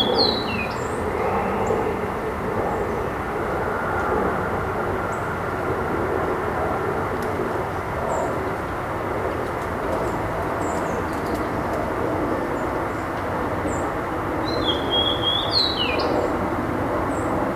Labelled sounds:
Red Fox Sparrow (Passerella iliaca)
- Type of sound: subsong